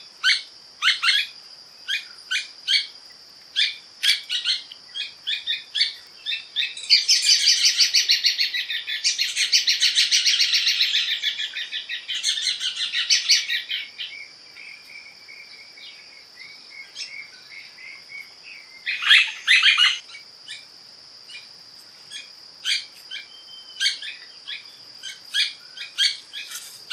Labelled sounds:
Rusty-backed Spinetail (Cranioleuca vulpina)